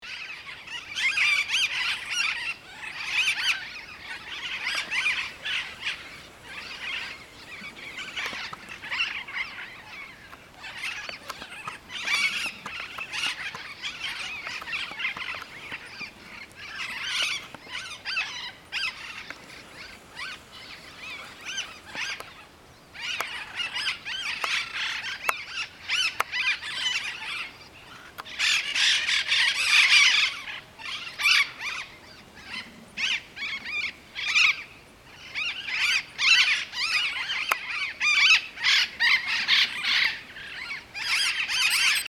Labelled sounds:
Yellow-eared Parrot (Ognorhynchus icterotis)
- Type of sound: song
- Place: RNA ProAves, Loro Orejiamarillo Jardin Antioquia, Colombia
- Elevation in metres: 2950
- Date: 2013-05-03 16:30